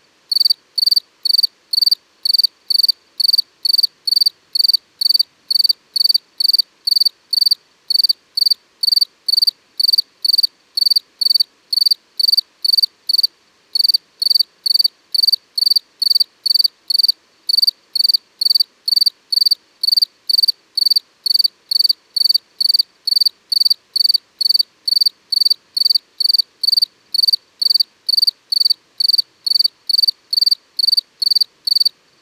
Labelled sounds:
Field Cricket (Gryllus campestris)